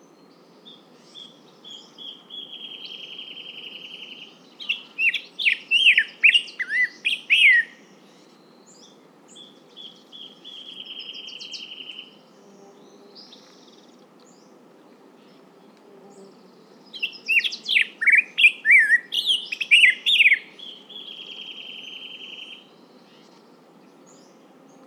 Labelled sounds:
Black-headed Grosbeak (Pheucticus melanocephalus)
- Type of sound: song